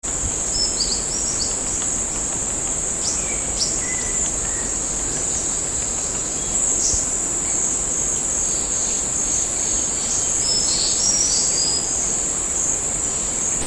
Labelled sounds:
Crimson Sunbird (Aethopyga siparaja)
- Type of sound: song
- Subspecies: siparaja
- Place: Lower Kinabatangan River, Sabah, Borneo, Malaysia
- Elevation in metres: 50
- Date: 2009-08-07
- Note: In mid canopy